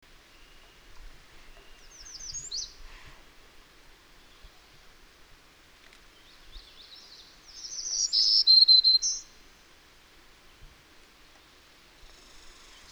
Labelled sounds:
Black-throated Green Warbler (Setophaga virens)
- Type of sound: song
- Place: Lac-Supérieur, Les Laurentides Regional County Municipality, Quebec, Canada
- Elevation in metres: 320
- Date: 2008-06-05